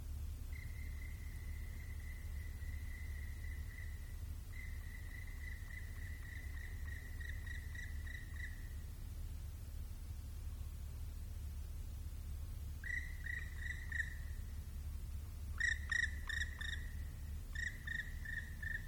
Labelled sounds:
Black Woodpecker (Dryocopus martius)
- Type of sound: call, flight call
- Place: Uelzen (near Eimke), Niedersachsen, Germany
- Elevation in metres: 100
- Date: 2021-09-02 07:32